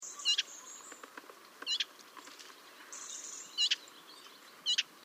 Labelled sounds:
Eurasian Blackcap (Sylvia atricapilla)
- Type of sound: call
- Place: Coma de la Massana, Montserrat, Catalunya, Spain
- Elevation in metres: 400
- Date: 2011-10-16 8:33